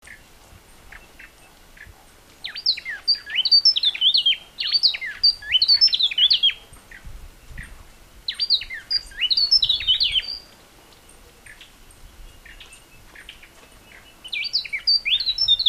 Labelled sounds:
Hermit Wood Wren (Henicorhina anachoreta)
- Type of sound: song with second bird scolding
- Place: above RNA El Dorado, Sierra de Santa Marta, Magdalena, Colombia
- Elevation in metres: 2550
- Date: 2010-02-08 10:00
- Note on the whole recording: a likely future split - there are two subspecies of this taxon in the Santa Marta mountains in this area